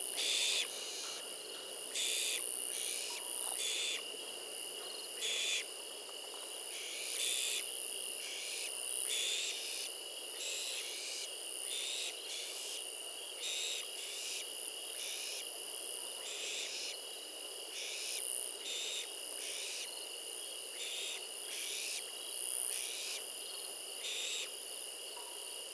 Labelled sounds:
American Barn Owl (Tyto furcata)